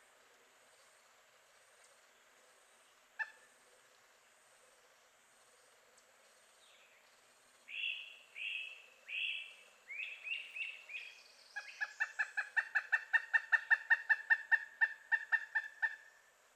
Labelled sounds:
Pileated Woodpecker (Dryocopus pileatus)
- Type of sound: call